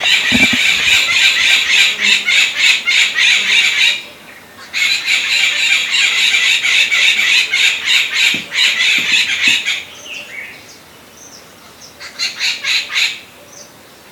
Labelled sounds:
Hartlaub's Babbler (Turdoides hartlaubii)
- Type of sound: call, song
- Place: Kalai (near Mupini), Calai, Kavango West Region, Namibia
- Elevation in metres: 1100
- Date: 2023-10-21 11:00